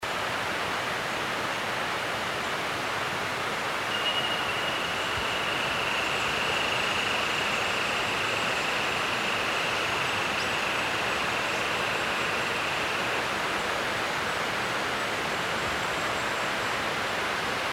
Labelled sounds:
Spillmann's Tapaculo (Scytalopus spillmanni)
- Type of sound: song
- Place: Antioquia: Páramo de Frontino, Colombia
- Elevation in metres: 2600
- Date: 2004-08-17 06:00
- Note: Tape ref. A 502-506